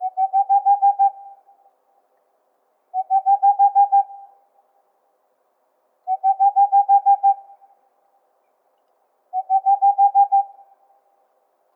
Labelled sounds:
Boreal Owl (Aegolius funereus)
- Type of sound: song